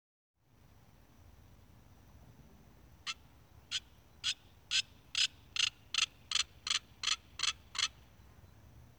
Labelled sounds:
Northern Black Korhaan (Afrotis afraoides)
- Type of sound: call
- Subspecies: afraoides
- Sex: male
- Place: Krugersdorp, West Rand, Gauteng, South Africa
- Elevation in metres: 1500
- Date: 2017-06-20 17:09
- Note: Male bird calling standing on top of a termite mound